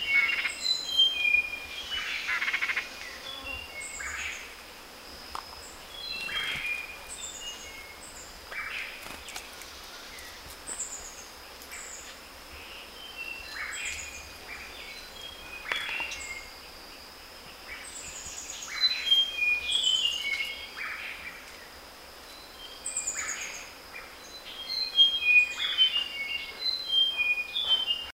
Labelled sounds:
Brown-throated Wattle-eye (Platysteira cyanea)
- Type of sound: song